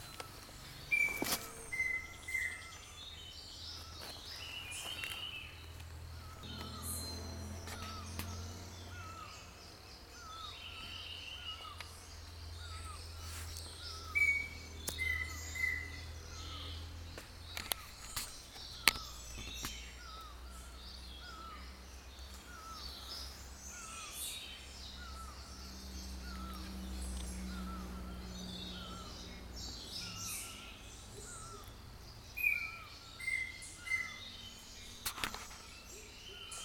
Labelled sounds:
Black-faced Antthrush (Formicarius analis)
- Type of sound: song
- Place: Wilson Botanical Garden, Las Cruces, Puntaneras, Costa Rica
- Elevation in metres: 1000
- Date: 2019-03-06 06:30